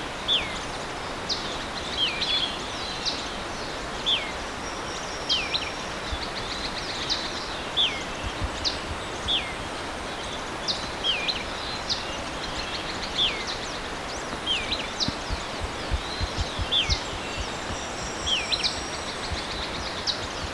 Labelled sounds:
Euler's Flycatcher (Lathrotriccus euleri)
- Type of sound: dawnsong